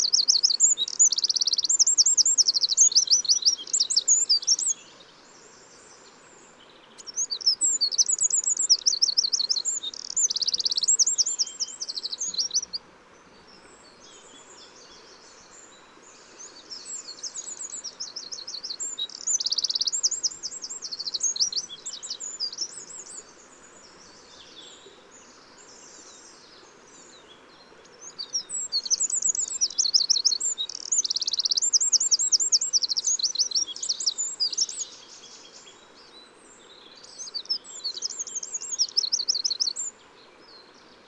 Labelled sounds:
Eurasian Wren (Troglodytes troglodytes)
- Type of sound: song